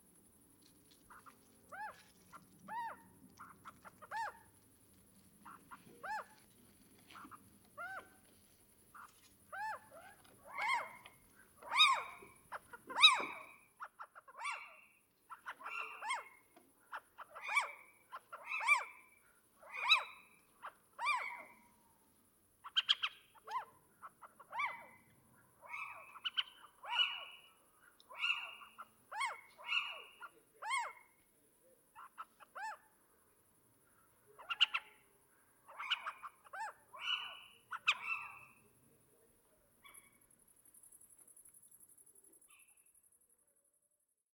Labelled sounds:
Little Owl (Athene noctua)
- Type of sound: call
- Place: Chassey, Côte-d'Or, Bourgogne-Franche-Comté, France
- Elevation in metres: 311
- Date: 2018-09-12 20:40